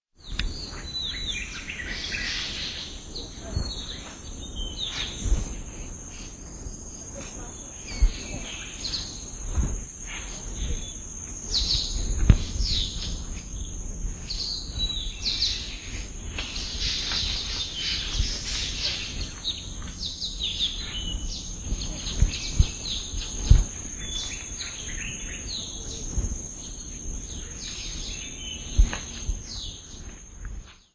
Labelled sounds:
Blue-rumped Parrot (Psittinus cyanurus)
- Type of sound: song
- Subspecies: cyanurus
- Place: Central Catchment Nature Reserve, Singapore
- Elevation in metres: 60
- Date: 2014-01-14 09:00